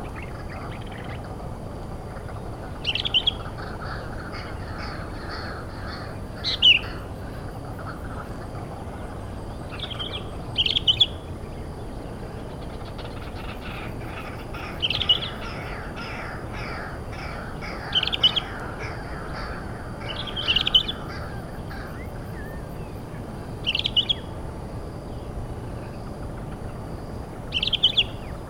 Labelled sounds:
Sooty-headed Bulbul (Pycnonotus aurigaster)